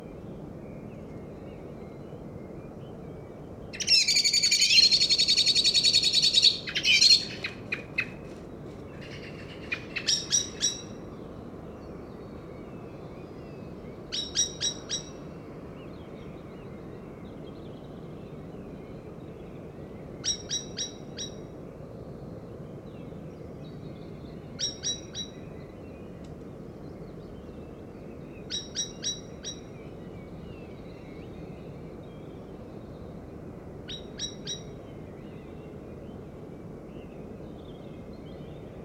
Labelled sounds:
Common Blackbird (Turdus merula)
- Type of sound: alarm call, call, flight call
- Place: Ireland (near Cobh), Cork, County Cork, Ireland
- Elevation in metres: 30
- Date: 2021-02-22 15:00